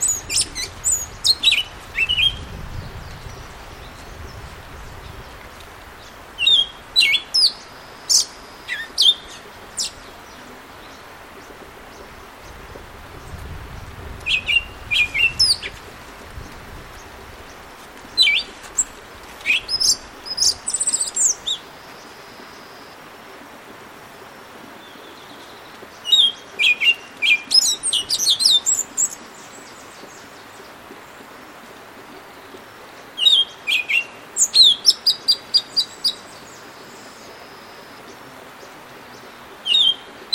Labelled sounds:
Pale-eyed Thrush (Turdus leucops)
- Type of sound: song